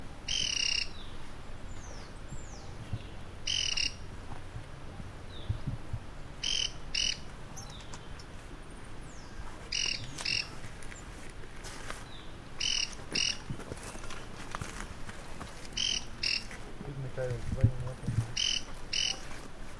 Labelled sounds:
Scale-crested Pygmy Tyrant (Lophotriccus pileatus)
- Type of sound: call
- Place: Chinapintza, Cordillera del Condor, Zamora-Chinchipe, Ecuador
- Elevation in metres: 1700
- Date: 2020-01-30 09:09